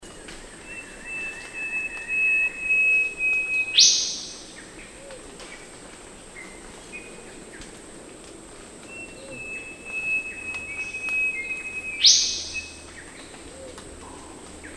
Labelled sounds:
Blue Jewel-babbler (Ptilorrhoa caerulescens)
- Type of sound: alarm call
- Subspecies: nigricrissus
- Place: Kiunga-Tabubil road, km 17, Western Province, Papua New Guinea
- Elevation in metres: 50
- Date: 2007-06-13 11:01